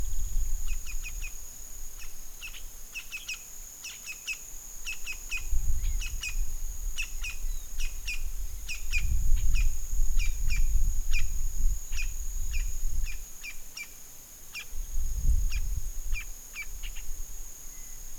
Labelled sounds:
Campo Flicker (Colaptes campestris)
- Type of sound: call
- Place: Parque Nacional Serra da Canastra, São Roque de Minas, MG, Brazil
- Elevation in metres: 1100
- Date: 2016-12-22 18:00
- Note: Recorder: Songmeter SM2+ / Microphone: SMX-II / Amplified by factor 6.0 with Raven Pro 1.6 software. Data used in the recorder's undergraduate thesis. Universidade Federal do Rio Grande do Norte, Brazil Part of the sound collection of the Laboratory of Bioacoustics (LaB), UFRN, Brazil